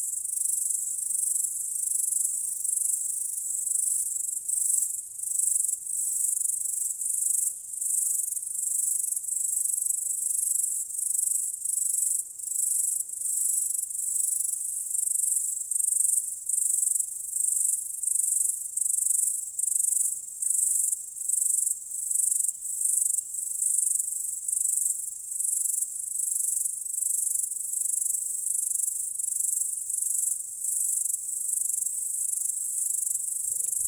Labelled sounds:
Calabrian Green Bush-cricket (Tettigonia silana)
- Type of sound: calling song